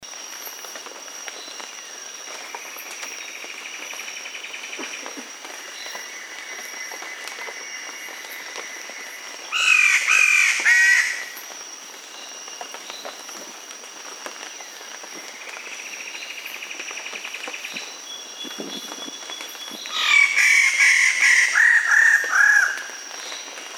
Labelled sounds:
Standardwing (Semioptera wallacii)
- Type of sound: song
- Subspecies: halmaherae
- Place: north of Weda Resort, Central Halmahera, North Maluku (approx location), Indonesia
- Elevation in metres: 120
- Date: 2014-08-24 05:20